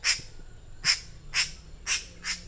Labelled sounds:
Band-backed Wren (Campylorhynchus zonatus)
- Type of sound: call
- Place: Tebanca, Catemaco, Veracruz, Mexico
- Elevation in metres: 340
- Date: 2016-07-24 17:30
- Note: wildtronics mono amplified, DR05, seen, without tripod